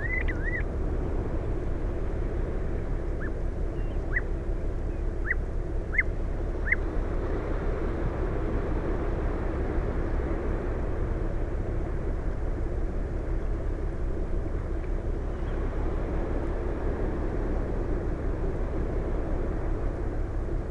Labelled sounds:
Common Ringed Plover (Charadrius hiaticula)
- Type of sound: nocturnal flight call